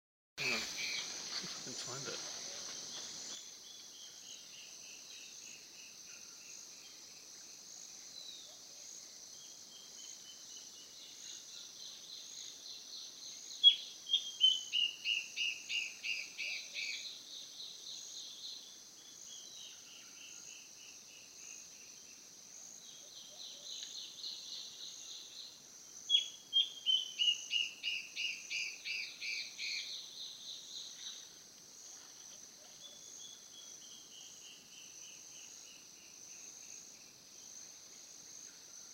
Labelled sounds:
Yellow-browed Antbird (Hypocnemis hypoxantha)
- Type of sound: song
- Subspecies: hypoxantha
- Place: Novo Airão, Novo Airão, Amazonas, Brazil
- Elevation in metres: 30
- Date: 2015-08-07 08:30